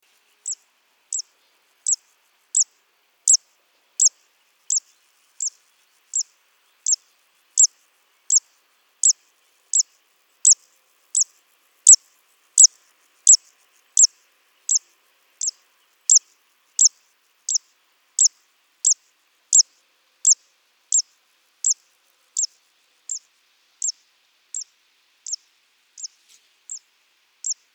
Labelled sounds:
Zitting Cisticola (Cisticola juncidis)
- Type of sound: song
- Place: Gentbrugse Meersen (north), Gent, Oost-Vlaanderen, Belgium
- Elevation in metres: 0
- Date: 2019-07-21